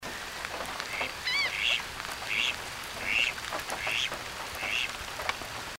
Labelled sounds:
Mottled Duck (Anas fulvigula)
- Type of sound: call
- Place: Fred Howard Park, Tarpon Springs, Pinellas, Florida, United States
- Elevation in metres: 0
- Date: 2013-04-04 09:00
- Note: A pair seen in the parking lot that flew over to the ocean side a swam around in the shallows